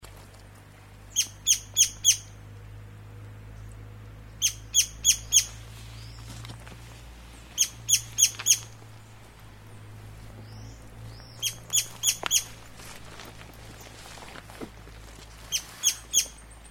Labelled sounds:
Streak-capped Treehunter (Thripadectes virgaticeps)
- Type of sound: song
- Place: Vereda La Linea, Apia, Risaralda, Colombia
- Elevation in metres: 1985
- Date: 2011-12-07 10:00